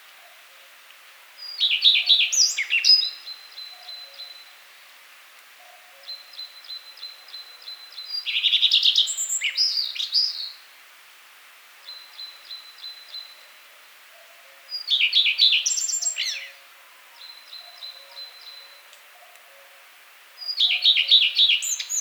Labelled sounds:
Common Redstart (Phoenicurus phoenicurus)
- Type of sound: song